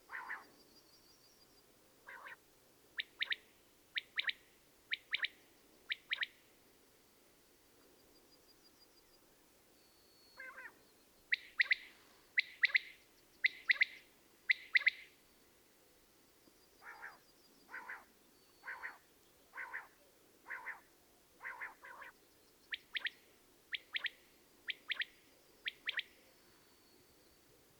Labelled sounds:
Common Quail (Coturnix coturnix)